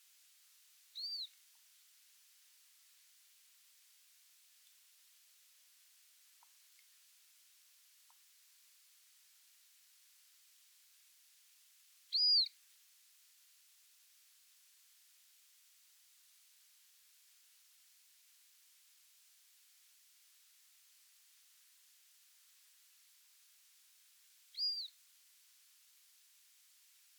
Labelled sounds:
Montagu's Harrier (Circus pygargus)
- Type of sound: begging call, flight call
- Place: Lawki Swamp, Biebrza NP, Gm. Trzcianne, moniecki, podlaskie, Poland
- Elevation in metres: 100
- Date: 2020-05-10 13:00